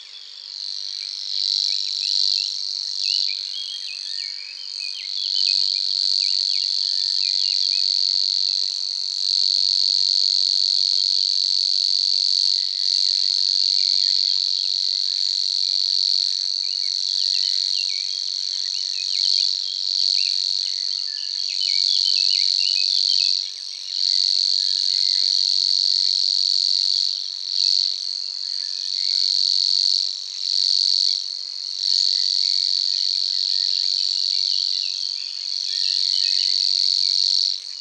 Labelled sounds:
Savi's Warbler (Locustella luscinioides)
- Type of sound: call, flight call, song
- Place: Gif-sur-Yvette, Essonne, Île-de-France, France
- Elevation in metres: 70
- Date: 2020-05-30 05:30